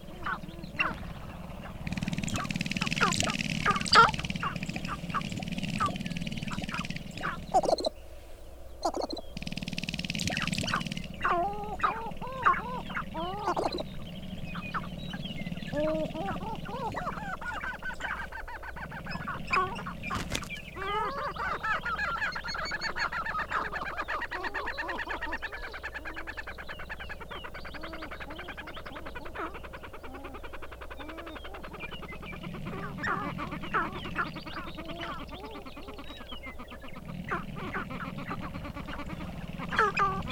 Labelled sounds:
Sharp-tailed Grouse (Tympanuchus phasianellus)